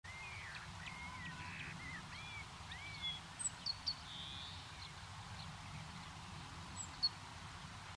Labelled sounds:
Great Tit (Parus major)
- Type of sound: call
- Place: espartinas, sevilla, andalucía, Spain
- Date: 2017-02-26
- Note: Grabado en un olivar avandonado cerca de otro que sí se laborea